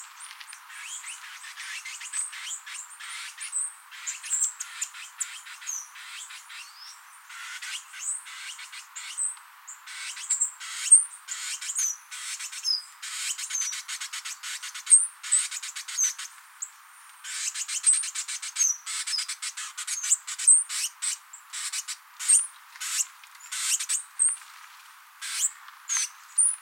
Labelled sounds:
Black-capped Hemispingus (Kleinothraupis atropileus)
- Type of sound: call
- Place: Cajamarca, Tolima, Colombia
- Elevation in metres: 2900
- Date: 2013-03-23 16:37
- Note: Ref OHM 421. Tres individuos en Bandada Mixta en Chusque